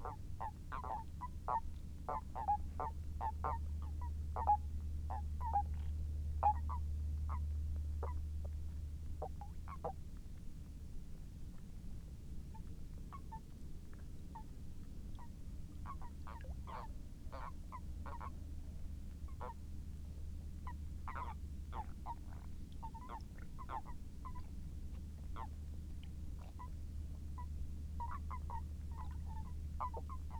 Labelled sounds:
Common Toad (Bufo bufo)
- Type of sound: advertisement call